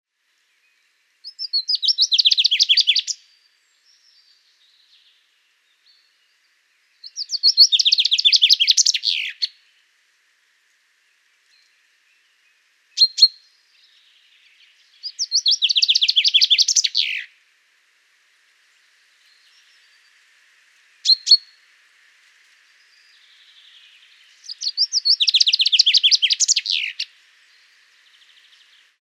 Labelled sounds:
Common Chaffinch (Fringilla coelebs)
- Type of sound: call, imitation, song
- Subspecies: coelebs
- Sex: male
- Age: adult
- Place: KPN, Poland
- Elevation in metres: 70
- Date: 2019-05-20 10:30